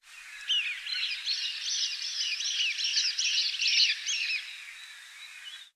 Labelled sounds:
White-collared Swift (Streptoprocne zonaris)
- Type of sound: call
- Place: Abra Patricia road, San Martín, Peru
- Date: 2008-01-05 09:00
- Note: ID certainty 100%. (Archiv. tape 526 side A track 140 seq. A)